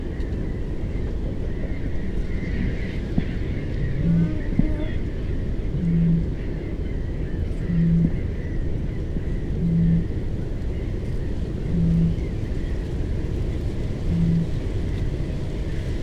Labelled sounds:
Eurasian Bittern (Botaurus stellaris)
- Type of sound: song
- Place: Vauvert, Gard, Languedoc-Roussillon, France
- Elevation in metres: 0
- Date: 2018-04-22 16:00